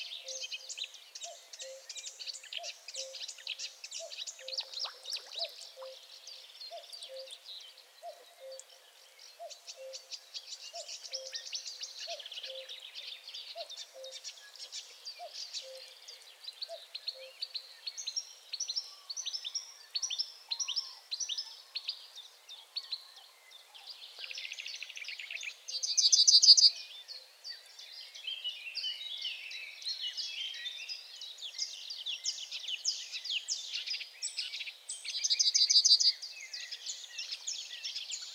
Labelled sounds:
Yellowhammer (Emberiza citrinella)